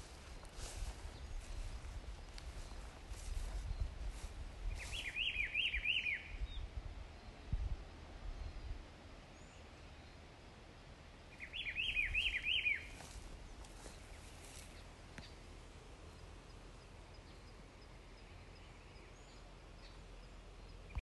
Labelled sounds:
Rufous-browed Peppershrike (Cyclarhis gujanensis)